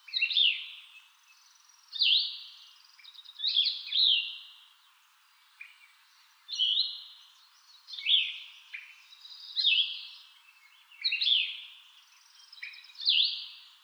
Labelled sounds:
Cassin's Vireo (Vireo cassinii)
- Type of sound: song